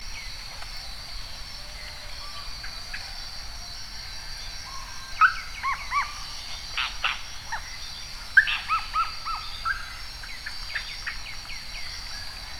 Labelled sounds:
Short-tailed Nighthawk (Lurocalis semitorquatus)
- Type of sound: song
- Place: Casa Maria, Carabobo 700 -, Venezuela
- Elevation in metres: 750
- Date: 2002-08-08 05:00